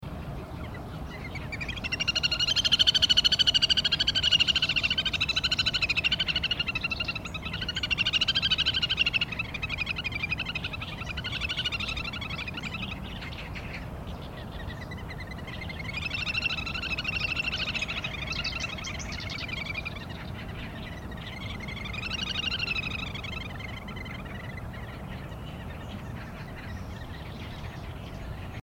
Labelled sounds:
Little Grebe (Tachybaptus ruficollis)
- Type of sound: duet, song
- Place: Beijing, Yuanmingyuan Park, China
- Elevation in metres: 50
- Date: 2022-05-28 06:30
- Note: zoom h5+ntg5